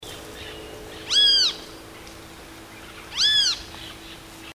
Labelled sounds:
Great Kiskadee (Pitangus sulphuratus)
- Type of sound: call
- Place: La Ensenada, Costa Rica
- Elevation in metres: 10
- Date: 2014-01-15 09:00